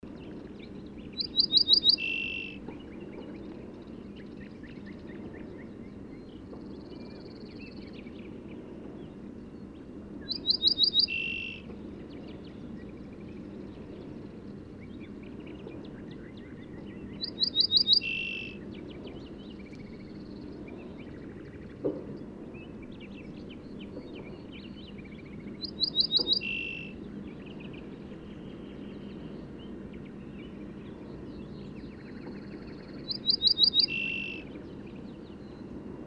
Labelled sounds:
Ortolan Bunting (Emberiza hortulana)
- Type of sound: song
- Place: Serra de Rubió, Anoia, Catalunya, Spain
- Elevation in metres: 800
- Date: 2018-06-20 09:00